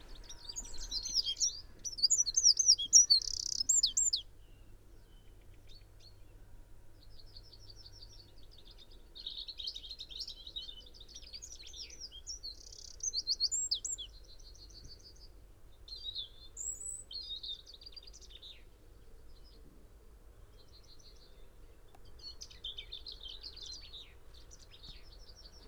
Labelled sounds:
Eurasian Wren (Troglodytes troglodytes)
- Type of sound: song
- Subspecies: troglodytes
- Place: Ryedale District (near Helperthorpe), North Yorkshire, England, United Kingdom
- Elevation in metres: 80
- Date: 2023-02-12 06:50